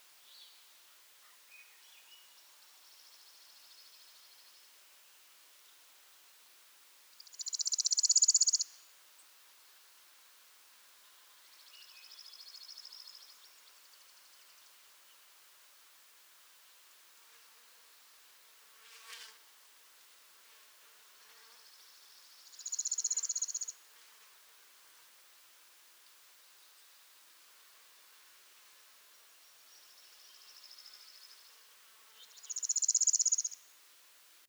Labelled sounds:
Palm Warbler (Setophaga palmarum)
- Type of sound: song